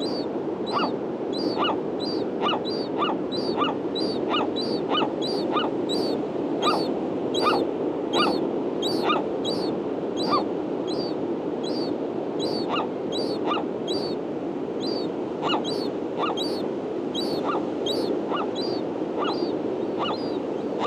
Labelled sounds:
Western Gull (Larus occidentalis)